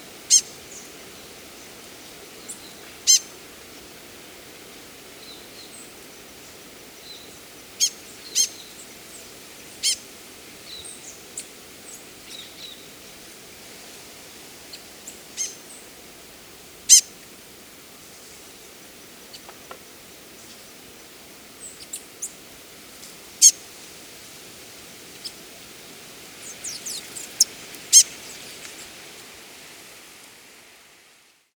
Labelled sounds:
Rufous-headed Tanager (Hemithraupis ruficapilla)
- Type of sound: call